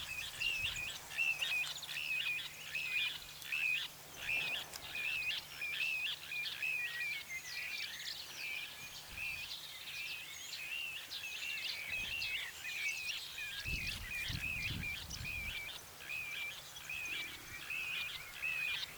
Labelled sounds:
Little Ringed Plover (Charadrius dubius)
- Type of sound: display flight